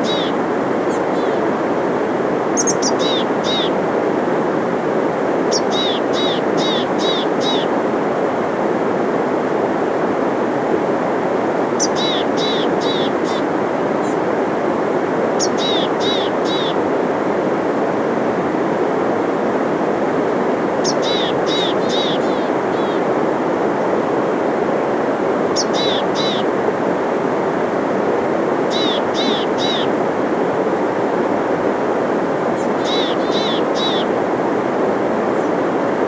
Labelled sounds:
Grey-headed Chickadee (Poecile cinctus)
- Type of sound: call